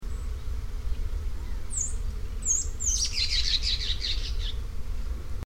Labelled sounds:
Abert's Towhee (Melozone aberti)
- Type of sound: call
- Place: Maricopa County, Arizona, United States
- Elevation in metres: 600
- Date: 2019-09-14 07:51